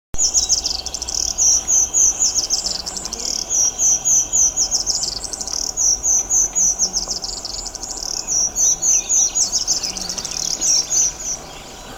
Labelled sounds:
Stripe-throated Jery (Neomixis striatigula)
- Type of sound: song
- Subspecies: pallidior
- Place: Parc Mosa, Ifaty, Toliara, Madagascar
- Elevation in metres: 10
- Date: 2019-10-16 09:12